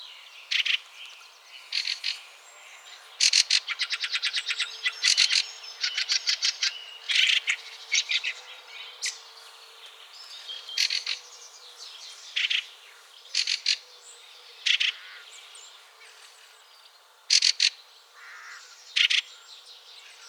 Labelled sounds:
Fieldfare (Turdus pilaris)
- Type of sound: alarm call, call, flight call
- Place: Włodawa (near Wlodawa), włodawski, lubelskie, Poland
- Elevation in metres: 160
- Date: 2019-03-23 07:00